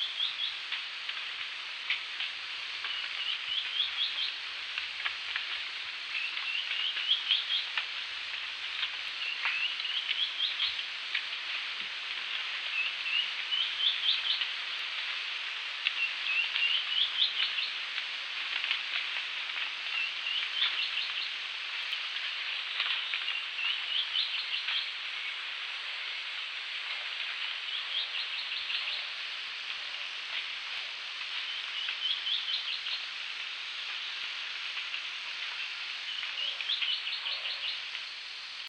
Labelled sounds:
Grey-throated Leaftosser (Sclerurus albigularis)
- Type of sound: subsong